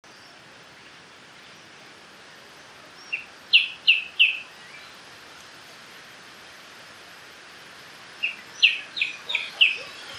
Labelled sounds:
Band-tailed Hornero (Furnarius figulus)
- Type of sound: song
- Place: Santa Cruz Cabrália, Fazenda Santa Tereza, Bahia, Brazil
- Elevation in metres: 10
- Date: 2017-07-28 09:08